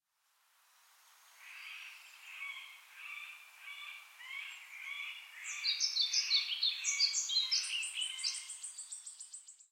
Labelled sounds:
Middle Spotted Woodpecker (Dendrocoptes medius)
- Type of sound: song
- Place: Rheden, Rheden, Gelderland, Netherlands
- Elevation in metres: 80
- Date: 2013-05-05 10:45